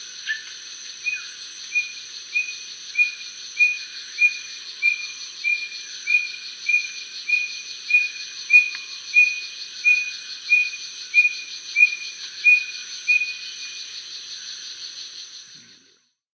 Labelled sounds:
Stripe-breasted Wren (Cantorchilus thoracicus)
- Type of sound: call